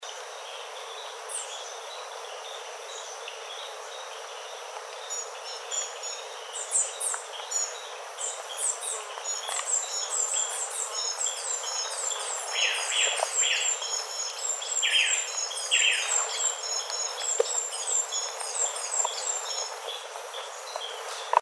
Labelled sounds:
Straw-backed Tanager (Stilpnia argyrofenges)
- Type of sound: call, song
- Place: Miguelito Pipeline Rd., Cochabamba dept., Bolivia
- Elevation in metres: 1800
- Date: 2009-09-21 13:15
- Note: Response to playback by a male in canopy